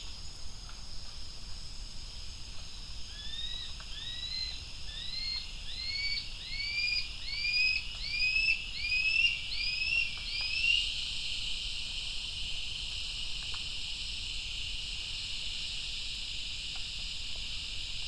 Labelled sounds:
Common Scale-backed Antbird (Willisornis poecilinotus)
- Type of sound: song